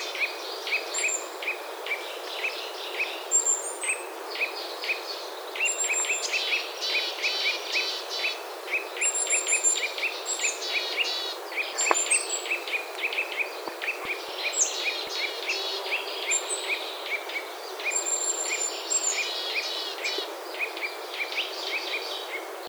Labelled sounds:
Eurasian Nuthatch (Sitta europaea)
- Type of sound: song